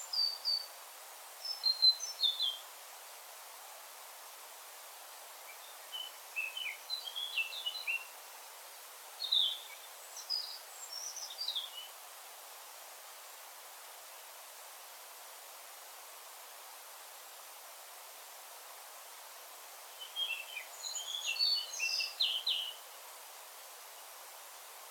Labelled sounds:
European Robin (Erithacus rubecula)
- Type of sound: song